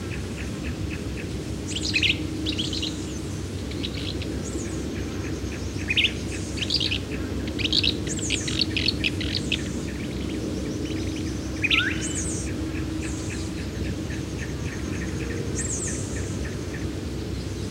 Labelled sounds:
Superciliated Wren (Cantorchilus superciliaris)
- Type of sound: song